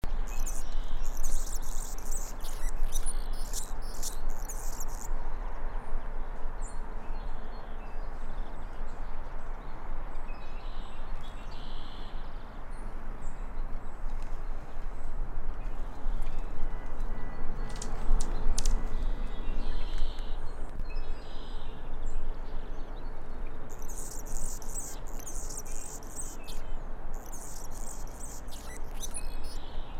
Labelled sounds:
Anna's Hummingbird (Calypte anna)
- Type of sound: song
- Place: Swan Lake, Victoria, Vancouver Island, BC, Canada
- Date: 2013-02-17 08:50